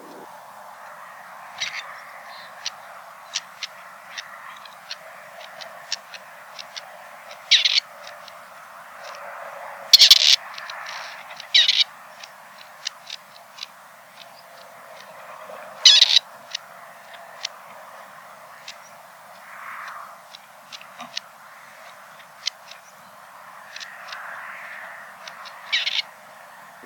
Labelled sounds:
Grey Partridge (Perdix perdix)
- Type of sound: alarm call, call
- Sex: female, male
- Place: Kortrijk, West Flanders, Flanders, Belgium
- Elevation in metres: 50
- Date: 2014-10-31 10:00
- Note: a group of 10 birds